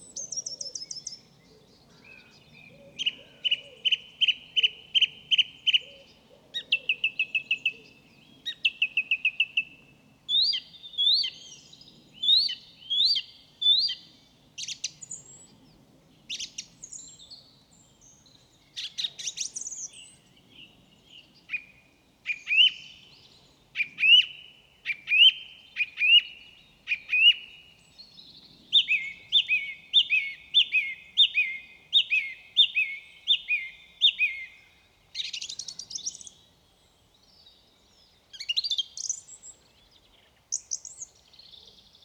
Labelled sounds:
Song Thrush (Turdus philomelos)
- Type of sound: song